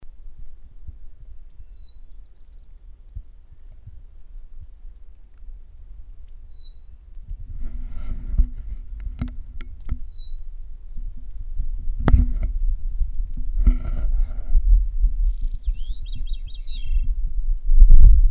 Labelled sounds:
Grey-cheeked Thrush (Catharus minimus)
- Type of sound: call, song
- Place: Division No. 9, Subd. D (near Saint Lunaire-Griquet), Division No. 9, Newfoundland and Labrador, Canada
- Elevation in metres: 10
- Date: 2015-07-06 05:30